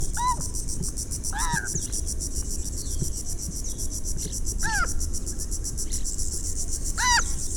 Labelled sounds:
Sinaloa Crow (Corvus sinaloae)
- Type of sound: call
- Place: El Fuerte, Sinaloa, Mexico
- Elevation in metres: 130
- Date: 2019-07-13 09:00